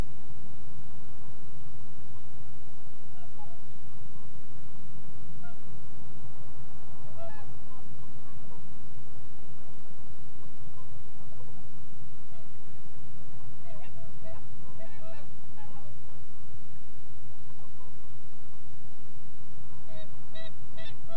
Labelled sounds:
Whooper Swan (Cygnus cygnus)
- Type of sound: nocturnal flight call
- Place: Carne, Wexford, County Wexford, Ireland
- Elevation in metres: 0
- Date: 2022-12-02 02:00